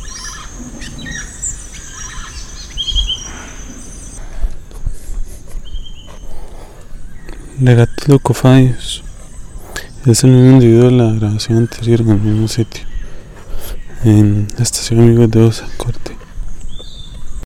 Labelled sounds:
Piratic Flycatcher (Legatus leucophaius)
- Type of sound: call